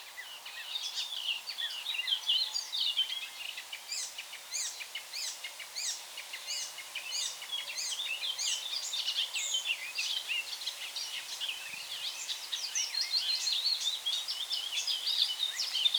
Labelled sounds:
Icterine Warbler (Hippolais icterina)
- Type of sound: song